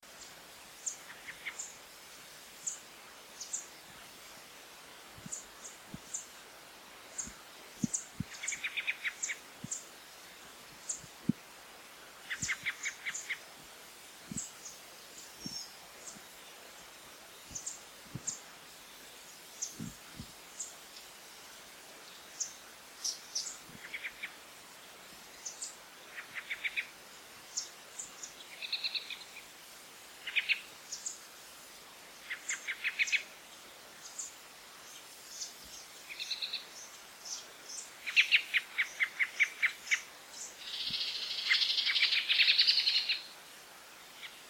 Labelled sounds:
Rufous-collared Thrush (Turdus rufitorques)
- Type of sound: call
- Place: Cabot House, Reserva Biológica Monte Uyuca, Honduras
- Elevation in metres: 1600
- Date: 2014-12-16 06:00